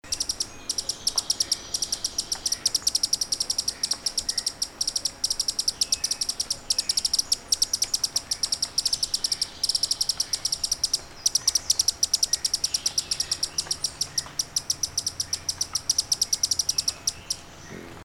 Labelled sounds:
Violet-capped Woodnymph (Thalurania glaucopis)
- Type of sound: call
- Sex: male
- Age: adult
- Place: Paraibuna, São Paulo, Brazil
- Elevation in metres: 800
- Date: 2020-06-09 08:00